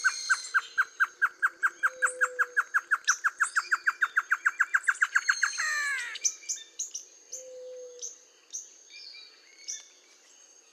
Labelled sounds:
Great Antshrike (Taraba major)
- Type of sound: song